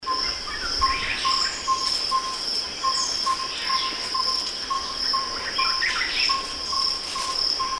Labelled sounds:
Yellow-rumped Tinkerbird (Pogoniulus bilineatus)
- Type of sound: song
- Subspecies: leucolaimus
- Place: Mount Cameroon, Cameroon
- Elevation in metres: 1100
- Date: 2012-03-27